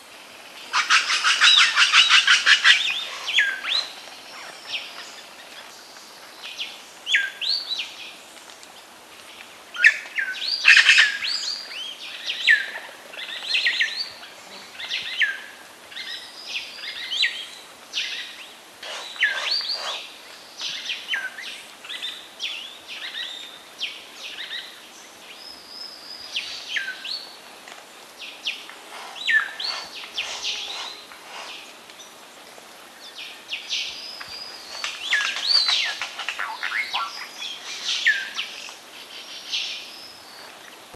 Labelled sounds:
Cinnamon-vented Piha (Lipaugus lanioides)
- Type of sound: call